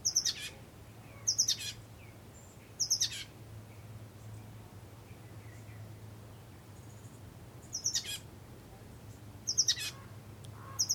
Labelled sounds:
Oak Titmouse (Baeolophus inornatus)
- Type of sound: song